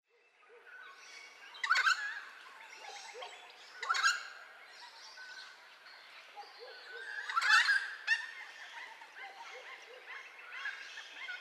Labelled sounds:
Noisy Friarbird (Philemon corniculatus)
- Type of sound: call
- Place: Mount Molloy, Queensland, Australia
- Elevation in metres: 400
- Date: 2015-08-18 07:00